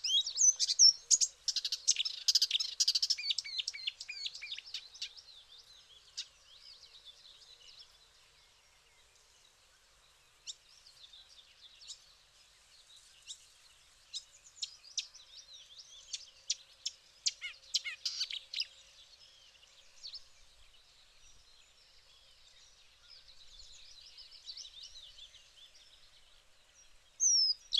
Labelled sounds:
Marsh Warbler (Acrocephalus palustris)
- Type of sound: song